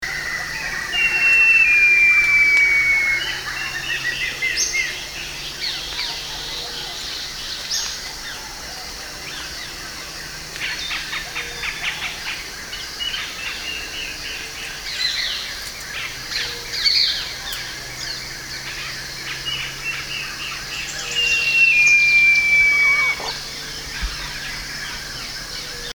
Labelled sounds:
Great Jacamar (Jacamerops aureus)
- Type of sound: song
- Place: Extrema, Peru
- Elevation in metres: 260
- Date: 2019-08-19 08:00